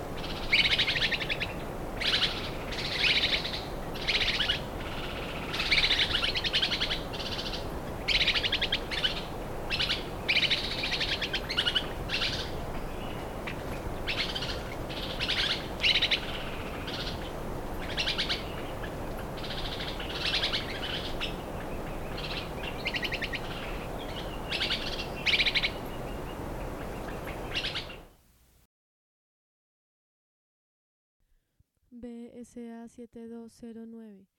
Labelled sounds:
Western Fire-eye (Pyriglena maura)